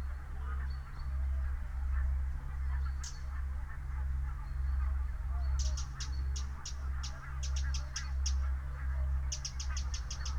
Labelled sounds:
Barnacle Goose (Branta leucopsis)